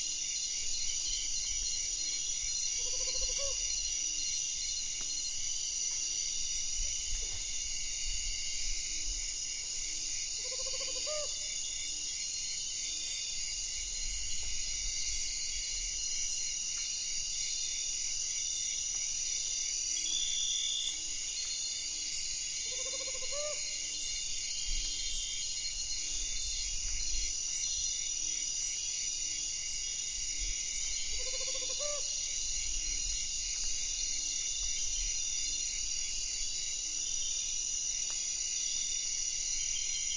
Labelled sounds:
Tropical Screech Owl (Megascops choliba)
- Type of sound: song